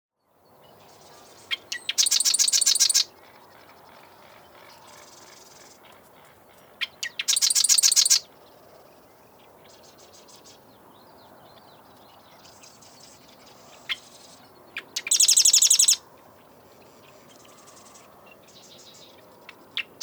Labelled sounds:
Marsh Wren (Cistothorus palustris)
- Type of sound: song
- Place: Finney Lake, Calipatria, Imperial County, California, United States
- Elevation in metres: -50
- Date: 2021-04-19 08:38